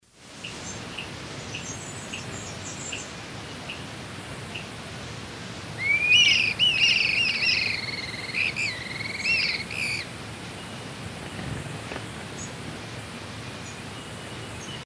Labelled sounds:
Dusky-capped Flycatcher (Myiarchus tuberculifer)
- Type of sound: call
- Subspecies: atriceps
- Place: Azuay: se-slope Cerro Quillotuñi, Ecuador
- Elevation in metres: 2600
- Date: 1998-11-14 07:35